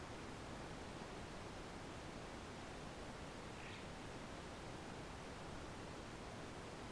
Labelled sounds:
Common Starling (Sturnus vulgaris)
- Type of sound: nocturnal flight call
- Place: Great Britain (near London), Greater London, England, United Kingdom
- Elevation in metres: 70
- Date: 2021-02-26 01:52